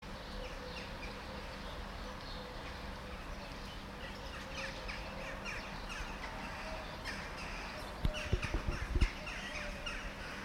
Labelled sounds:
Western Jackdaw (Coloeus monedula)
- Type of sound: flight call
- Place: Aydın, Aydın Merkez, Aydın, Turkey
- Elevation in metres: 50
- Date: 2023-03-12 10:30